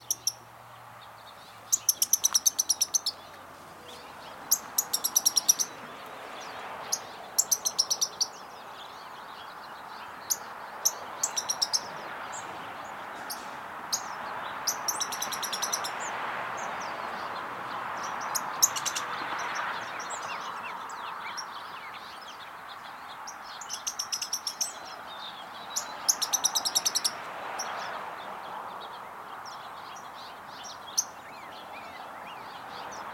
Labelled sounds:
Pyrrhuloxia (Cardinalis sinuatus)
- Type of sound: alarm call
- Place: Catalina Foothills, Pima County, Arizona, United States
- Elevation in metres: 850
- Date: 2020-02-07 08:30